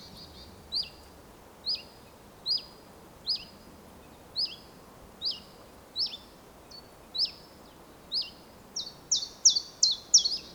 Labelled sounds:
Common Chiffchaff (Phylloscopus collybita)